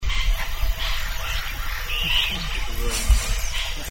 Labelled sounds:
Yellow-bellied Elaenia (Elaenia flavogaster)
- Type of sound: call
- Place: Rio Claro, Doradal, Antioquia, Colombia
- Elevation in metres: 1500
- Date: 2009-07-04 09:00